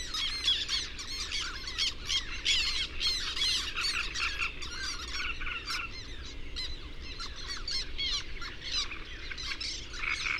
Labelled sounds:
Black Tern (Chlidonias niger)